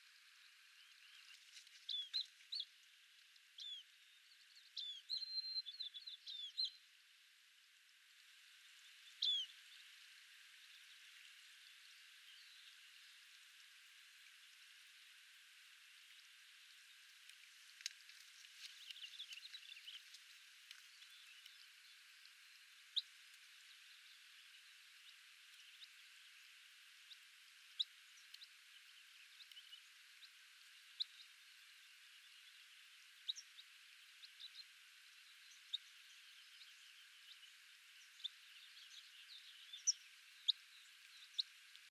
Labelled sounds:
American Dusky Flycatcher (Empidonax oberholseri)
- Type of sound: call